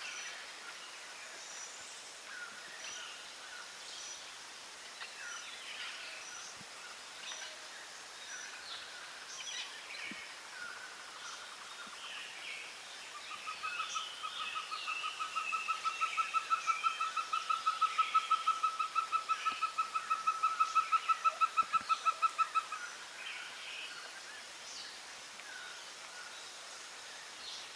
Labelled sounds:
Pacific Pygmy Owl (Glaucidium peruanum)
- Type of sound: song